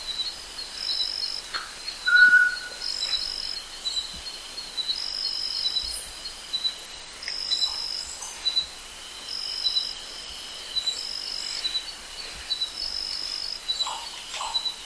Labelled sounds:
Sulawesi Scops Owl (Otus manadensis)
- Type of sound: song
- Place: Gunung Ambang, Sulawesi, Indonesia
- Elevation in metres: 1300
- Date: 2014-09-13 20:00